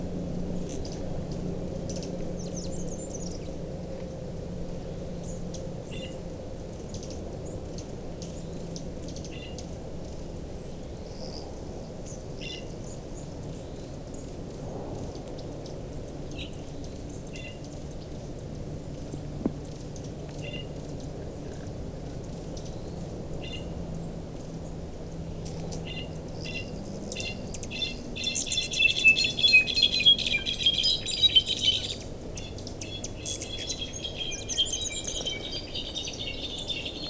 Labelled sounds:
Brown-backed Solitaire (Myadestes occidentalis)
- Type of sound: song
- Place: Coajomulco, Huitzilac, Morelos, Mexico
- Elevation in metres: 2600
- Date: 2020-11-28 07:00